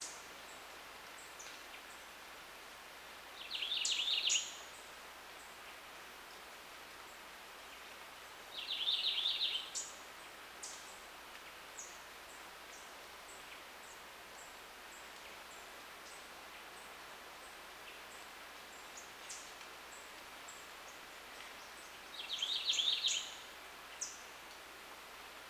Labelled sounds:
Rufous-naped Greenlet (Pachysylvia semibrunnea)
- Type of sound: song
- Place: Parque Regional Barbas-Bremen, Filandia, Quindio. Sector Bremen-La Popa, Colombia
- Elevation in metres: 1800
- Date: 2007-12-01 14:00
- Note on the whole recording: Ref OHM10B 1658